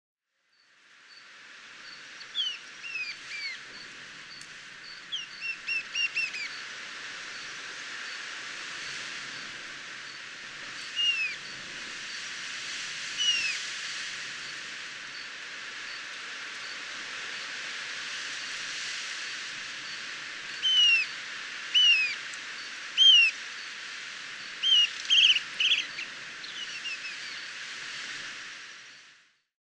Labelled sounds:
Narrow-billed Woodcreeper (Lepidocolaptes angustirostris)
- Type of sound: song
- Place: 20 km west of Taco Pozo, Salta, Argentina
- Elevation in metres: 20
- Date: 2013-10-24 06:30